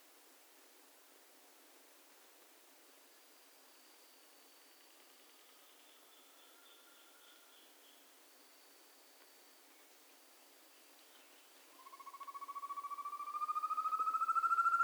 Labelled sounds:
Rufous-tailed Antthrush (Chamaeza ruficauda)
- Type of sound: song